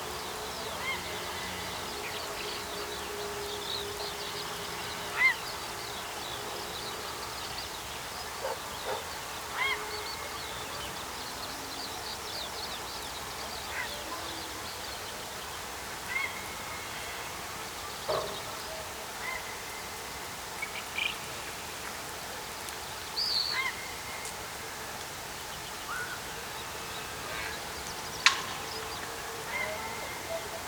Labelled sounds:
Grey Heron (Ardea cinerea)
- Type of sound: flight call, nocturnal flight call
- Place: Kabansky District, Buryatiya Republits, Russian Federation
- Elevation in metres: 460
- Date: 2019-06-22 00:00